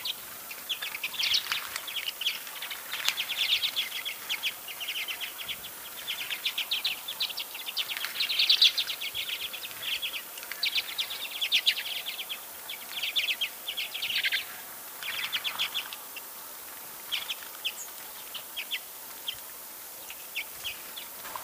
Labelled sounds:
Common Redpoll (Acanthis flammea)